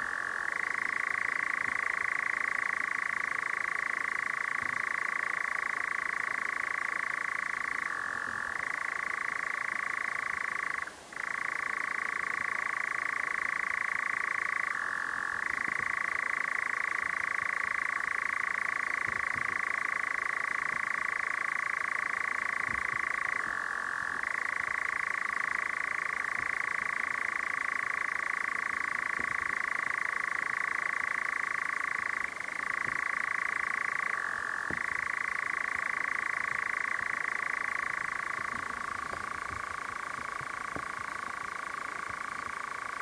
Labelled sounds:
European Nightjar (Caprimulgus europaeus)
- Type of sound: song